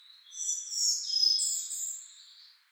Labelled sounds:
Collared Flycatcher (Ficedula albicollis)
- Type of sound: song
- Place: Offenbach (near Frankfurt am Main), Darmstadt, Hessen, Germany
- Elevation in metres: 160
- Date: 2021-05-24 21:00